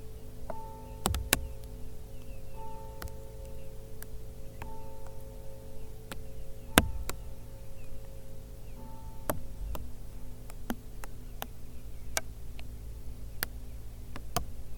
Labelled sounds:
Ruddy Turnstone (Arenaria interpres)